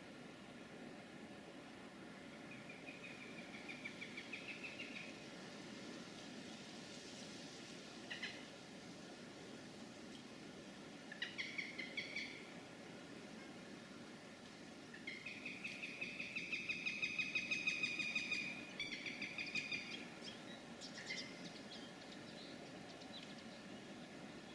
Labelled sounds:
Northern Goshawk (Accipiter gentilis)
- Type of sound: call